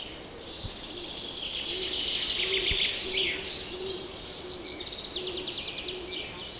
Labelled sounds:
Stock Dove (Columba oenas)
- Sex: male
- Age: adult
- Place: Kampinos National Park, Gmina Brochów, Powiat sochaczewski, mazowieckie, Poland
- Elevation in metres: 70
- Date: 2018-05-30 06:30
- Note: old pine forest, pine older than 150 years